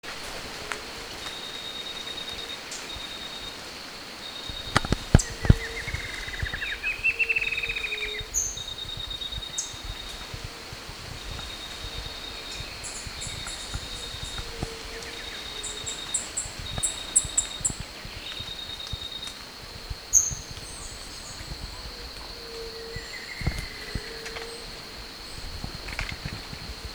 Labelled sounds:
Rufous-margined Antwren (Herpsilochmus rufimarginatus)
- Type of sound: song
- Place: PN Iguacu, Parana state, Brazil
- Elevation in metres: 220
- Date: 2022-04-17 09:50